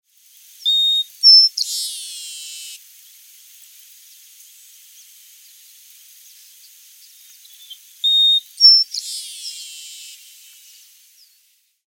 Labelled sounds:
Chestnut-capped Blackbird (Chrysomus ruficapillus)
- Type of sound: song
- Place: San Javier, Buenos Aires, Argentina
- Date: 2006-12-14